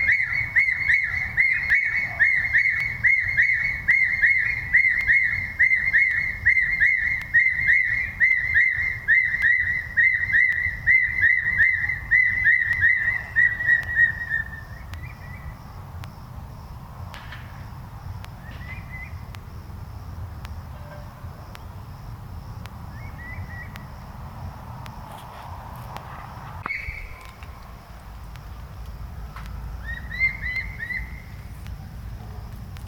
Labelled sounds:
Spotted Thick-knee (Burhinus capensis)
- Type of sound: call